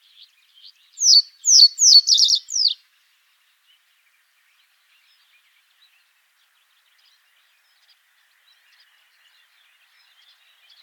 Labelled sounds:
Common Reed Bunting (Emberiza schoeniclus)
- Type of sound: song